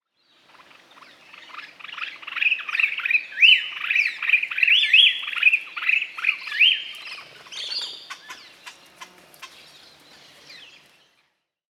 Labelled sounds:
Yellow Honeyeater (Stomiopera flava)
- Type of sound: song
- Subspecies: flava
- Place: Sweetwater Lake, Lakefield NP, Queensland, Australia
- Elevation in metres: 20
- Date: 2018-09-02 07:30